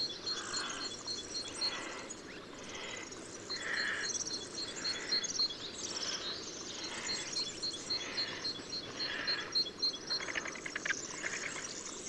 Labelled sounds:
Griffon Vulture (Gyps fulvus)
- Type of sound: call
- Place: PN de Monfrague, Extremadura, Spain
- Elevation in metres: 280
- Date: 2013-04-03 08:45
- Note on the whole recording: Call from breeding koloni